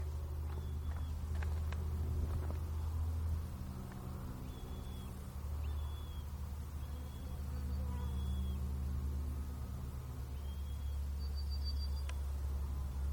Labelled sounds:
Common Buzzard (Buteo buteo)
- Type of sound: begging call, flight call
- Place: Region Hannover (near Uetze), Niedersachsen, Germany
- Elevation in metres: 50
- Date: 2021-08-07 12:55